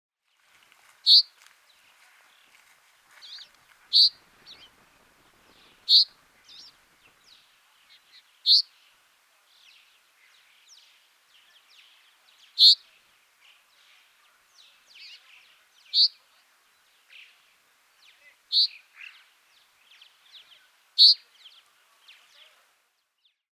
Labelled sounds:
Common Chaffinch (Fringilla coelebs)
- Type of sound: call
- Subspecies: africana
- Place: Oukaimeden, Morocco
- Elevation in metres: 2600
- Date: 2014-03-14 7:00